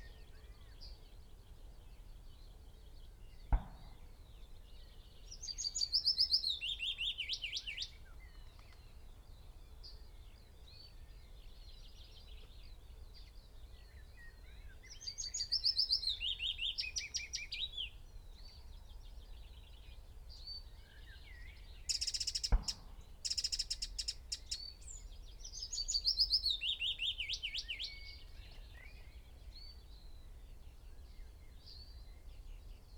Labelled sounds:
Willow Warbler (Phylloscopus trochilus)
- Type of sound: song